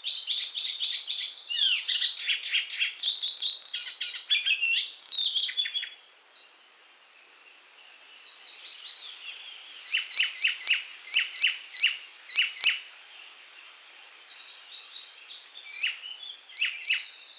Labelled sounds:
Icterine Warbler (Hippolais icterina)